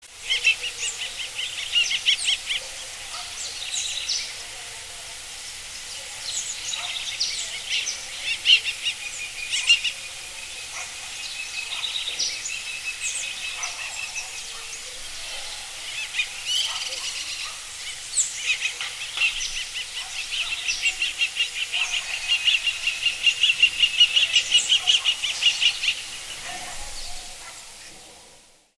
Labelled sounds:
Roadside Hawk (Rupornis magnirostris)
- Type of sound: flight call
- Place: Morada da Ganja, Barra Mansa, Rio de janeiro, Brazil
- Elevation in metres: 438
- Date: 2009-09-01 7:45